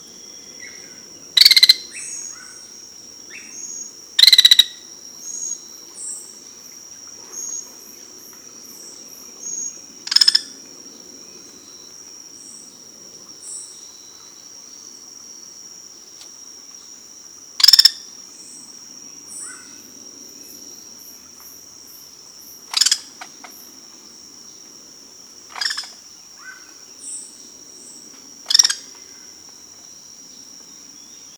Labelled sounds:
Eye-ringed Tody-Tyrant (Hemitriccus orbitatus)
- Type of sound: song